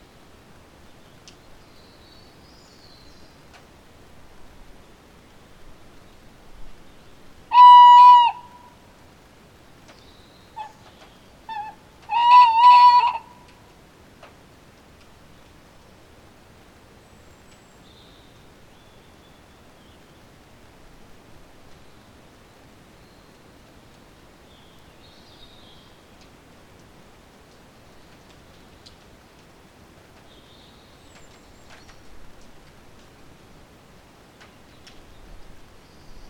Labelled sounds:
Tawny Owl (Strix aluco)
- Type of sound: song